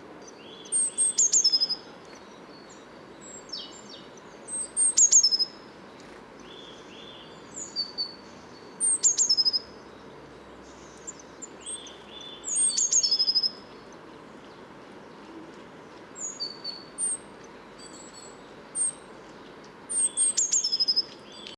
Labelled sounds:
Great Tit (Parus major)